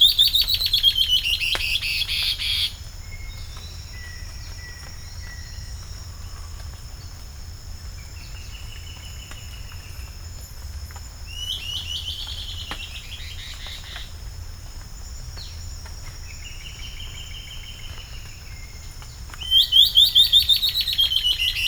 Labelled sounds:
Bicolored Antbird (Gymnopithys bicolor)
- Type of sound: song